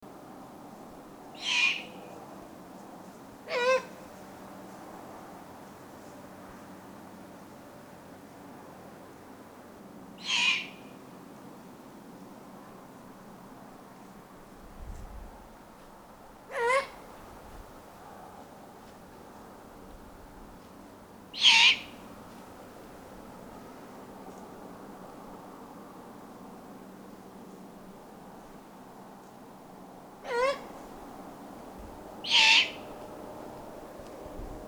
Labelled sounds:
Great Horned Owl (Bubo virginianus)
- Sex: female
- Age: juvenile
- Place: Hayden, Routt County, Colorado, United States
- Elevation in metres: 2000
- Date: 2014-09-13 21:16
- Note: In this recording from The Nature Conservancy's Carpenter Ranch, an adult female Great Horned Owl (age and sex known because she was also heard hooting) is interacting with a juvenile Great Horned Owl (age presumed by vocalization type). The adult female gives the low, nasal bark; the presumed juvenile gives the down-slurred screech. The birds were overhead in a tall narrowleaf cottonwood (Populus angustifolia)